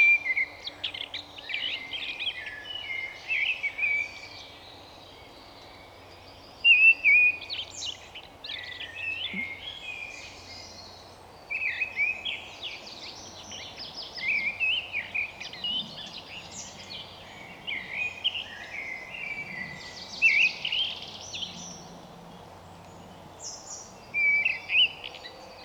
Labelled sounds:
Mistle Thrush (Turdus viscivorus)
- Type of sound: song